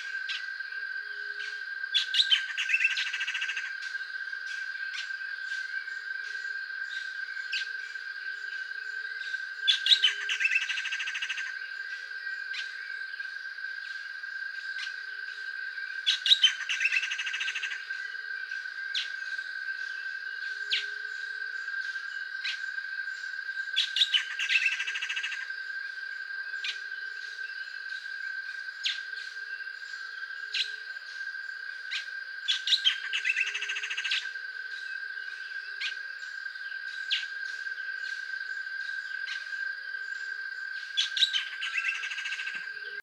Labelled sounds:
Black-headed Saltator (Saltator atriceps)
- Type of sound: dawn song